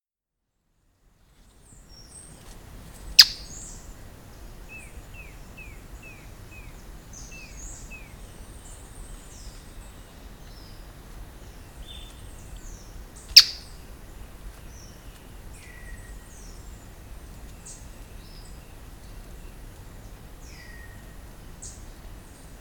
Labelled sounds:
Ash-colored Tapaculo (Myornis senilis)
- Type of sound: call
- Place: Reserva Rio Blanco, Aguas de Manizales, Manizales, Colombia
- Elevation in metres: 2600
- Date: 2017-11-30 09:05
- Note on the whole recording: Unfiltered